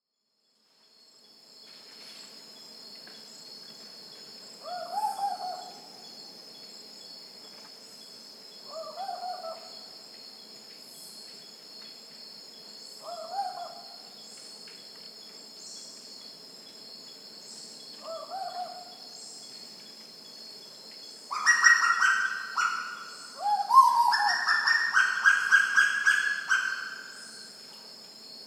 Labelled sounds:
Black-billed Koel (Eudynamys melanorhynchus)
- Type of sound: call
- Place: Sulawesi: Tangkoko lowlands, Indonesia
- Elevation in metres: 30
- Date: 2018-05-04 18:30